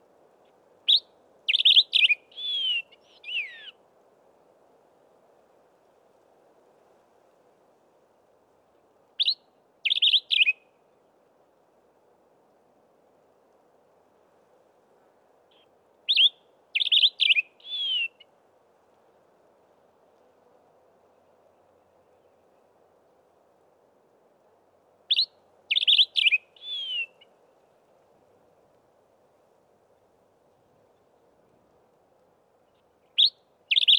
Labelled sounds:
Sombre Greenbul (Andropadus importunus)
- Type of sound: song
- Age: adult
- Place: Makana Local Municipality (near Riebeek East), Western District, Eastern Cape, South Africa
- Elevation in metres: 420
- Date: 2021-05-11 12:00
- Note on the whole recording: Bird heard singing from thick trees in a drainage line in late autumn. Sometimes this bird adds the whistle to the end of a song phrase and sometimes it leaves it out